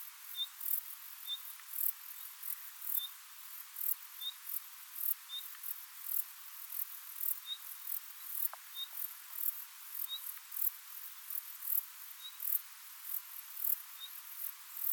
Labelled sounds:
Common Nightingale (Luscinia megarhynchos)